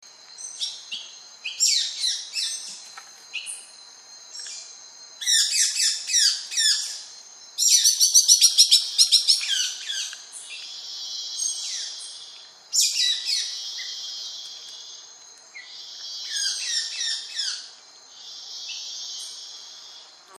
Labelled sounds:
Carmiol's Tanager (Chlorothraupis carmioli)
- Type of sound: song
- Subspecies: carmioli
- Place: Lake Coter Ecolodge, Costa Rica
- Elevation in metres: 600
- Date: 2006-07-06 15:00